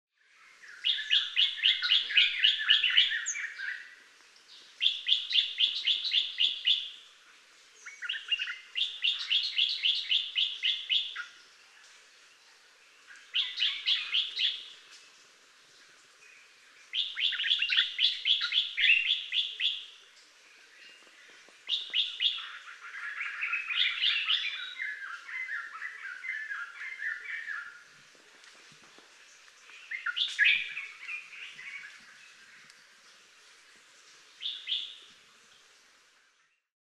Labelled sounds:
Brown-headed Apalis (Apalis alticola)
- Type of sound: song
- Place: Mutinondo Wilderness area, Northern Province, Zambia
- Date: 2016-09-14 06:30